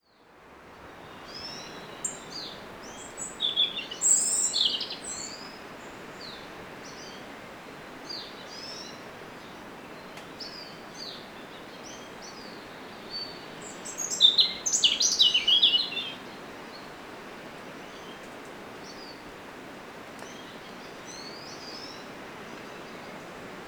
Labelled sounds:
European Robin (Erithacus rubecula)
- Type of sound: song
- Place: Azores, Portugal
- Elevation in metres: 480
- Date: 2015-07-02 13:00